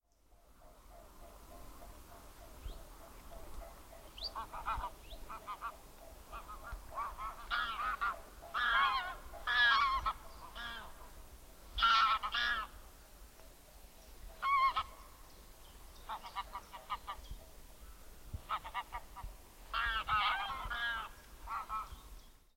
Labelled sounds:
Greylag Goose (Anser anser)
- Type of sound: flight call
- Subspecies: anser
- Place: Hagaste, Hiiu maakond, Estonia
- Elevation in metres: 0
- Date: 2017-09-11 08:00